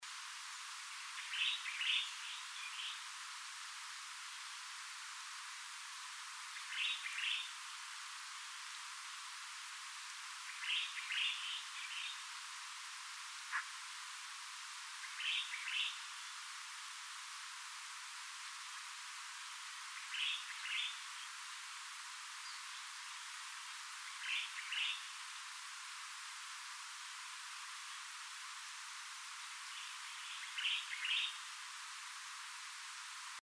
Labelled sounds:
Common Bulbul (Pycnonotus barbatus)
- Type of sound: call
- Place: Coagri, Quinhámel, Biombo, Guinea-Bissau
- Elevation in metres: 10
- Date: 2019-03-11 15:00